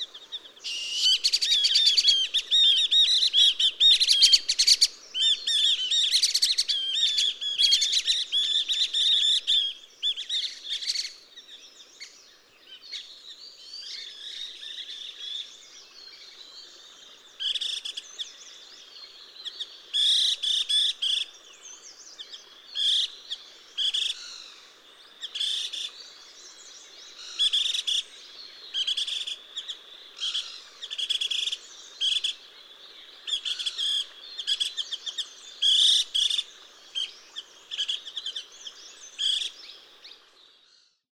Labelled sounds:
White-throated Laughingthrush (Pterorhinus albogularis)
- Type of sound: call